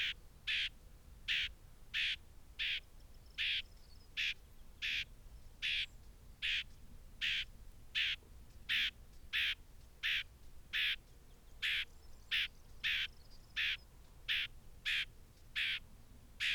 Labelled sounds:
Common Whitethroat (Curruca communis)
- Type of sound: call